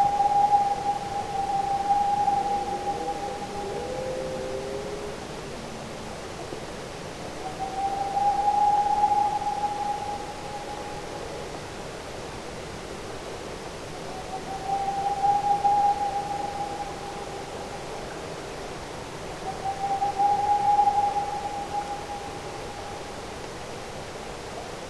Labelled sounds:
Boreal Owl (Aegolius funereus)
- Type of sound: song